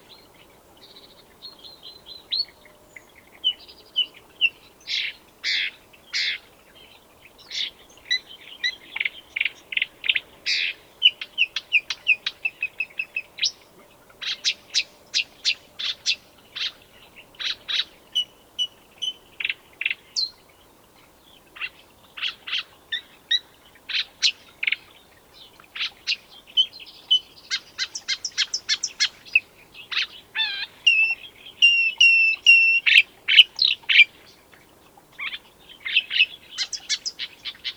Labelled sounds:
Marsh Warbler (Acrocephalus palustris)
- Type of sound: song